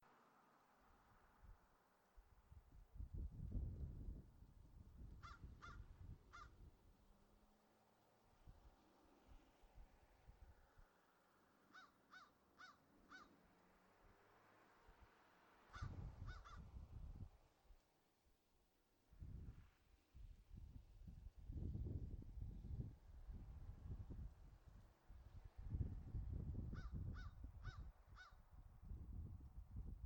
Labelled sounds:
American Crow (Corvus brachyrhynchos)
- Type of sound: call
- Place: Quebec, Communauté-Urbaine-de-Québec, Quebec, Canada
- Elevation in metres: 120
- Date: 2014-03-07 15:00